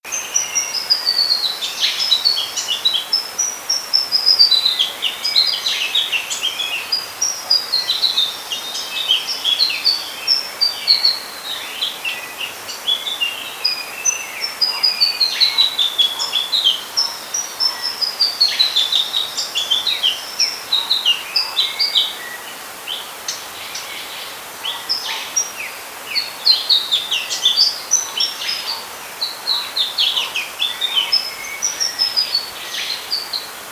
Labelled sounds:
Olive Sunbird (Cyanomitra olivacea)
- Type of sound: song
- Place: Ndundulu, Udzungwa Mts, Iringa Region, Tanzania
- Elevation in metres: 1720
- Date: 1991-08-01 07:05